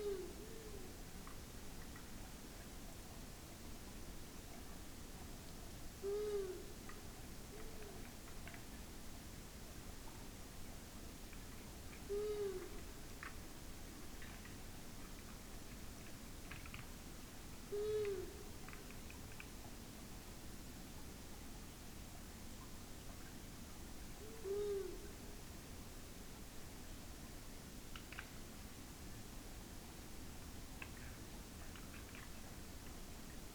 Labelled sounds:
Long-eared Owl (Asio otus)
- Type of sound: song